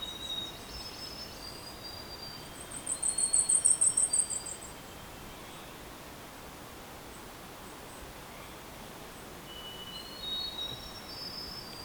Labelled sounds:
Blackpoll Warbler (Setophaga striata)
- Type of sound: song